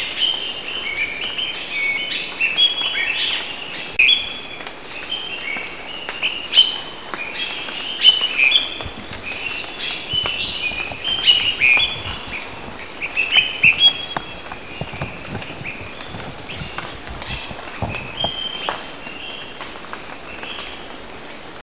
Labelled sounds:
Ashy Bulbul (Hemixos flavala)
- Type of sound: call